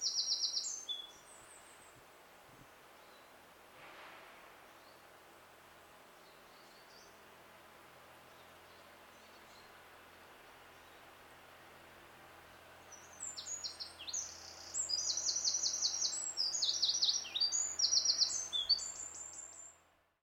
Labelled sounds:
Eurasian Wren (Troglodytes troglodytes)
- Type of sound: song